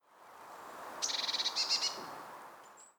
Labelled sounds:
Eurasian Blue Tit (Cyanistes caeruleus)
- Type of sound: call
- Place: Ballan-Miré, Indre-et-Loire, Centre, France
- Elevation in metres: 90
- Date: 2015-12-29 11:30